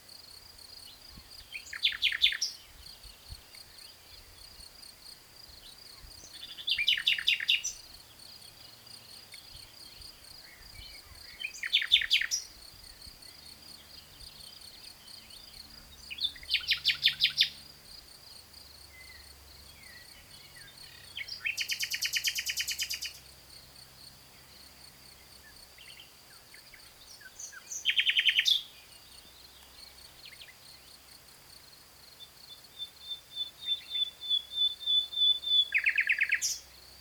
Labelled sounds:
Common Nightingale (Luscinia megarhynchos)
- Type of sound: song